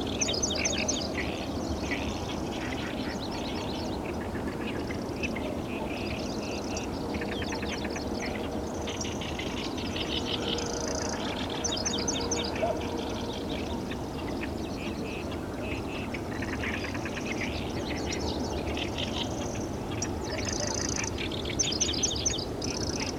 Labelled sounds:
Pallas's Grasshopper Warbler (Helopsaltes certhiola)
- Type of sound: song